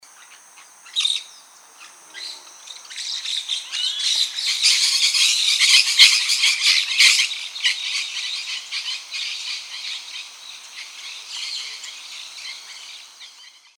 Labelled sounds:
Maroon-bellied Parakeet (Pyrrhura frontalis)
- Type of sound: flight call
- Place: Campos do Jordão, SP, Brazil
- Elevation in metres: 1500
- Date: 2002-04-02 13:01
- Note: Road to Horto Florestal. Semi-urban area with scattered trees